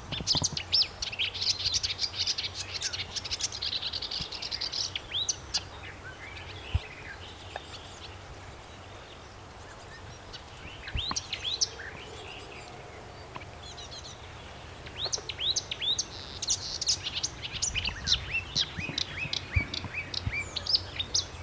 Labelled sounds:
Marsh Warbler (Acrocephalus palustris)
- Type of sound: song